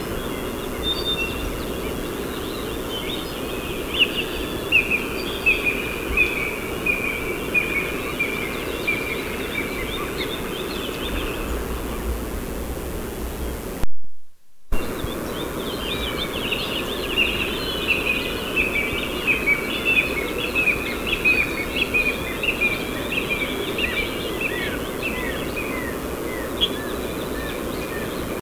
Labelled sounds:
Strong-billed Woodcreeper (Xiphocolaptes promeropirhynchus)
- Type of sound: song